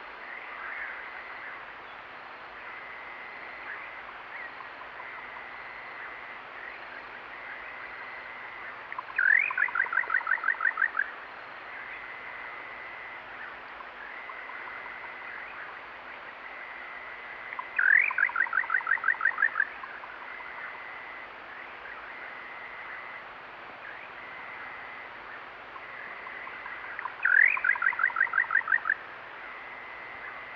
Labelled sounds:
Little Nightjar (Setopagis parvula)
- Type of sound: song